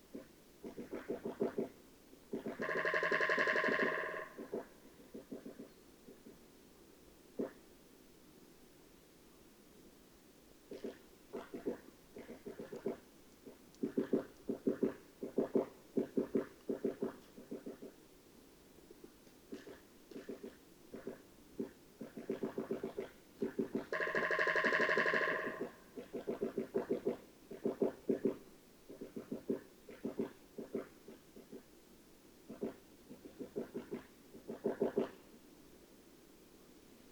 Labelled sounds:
Eurasian Three-toed Woodpecker (Picoides tridactylus)
- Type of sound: drumming
- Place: Tivedens National Park, Västergötland, Sweden
- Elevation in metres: 170
- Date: 2013-10-06 08:56